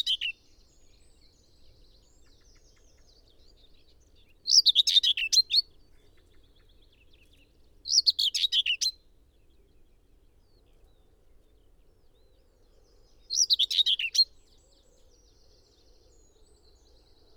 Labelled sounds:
Common Whitethroat (Curruca communis)
- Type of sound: song